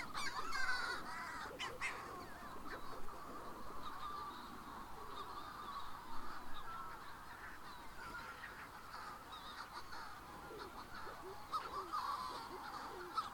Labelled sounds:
Manx Shearwater (Puffinus puffinus)